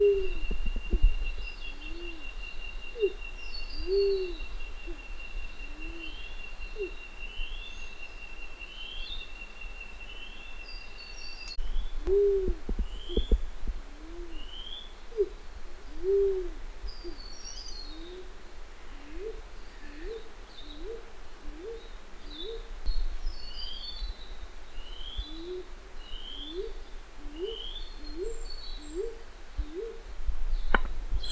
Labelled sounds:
Rose-crowned Fruit Dove (Ptilinopus regina)
- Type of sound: song
- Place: Finch Hatton Gorge (near Finch Hatton), Mackay Regional, Queensland, Australia
- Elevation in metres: 200
- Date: 2019-12-19 06:00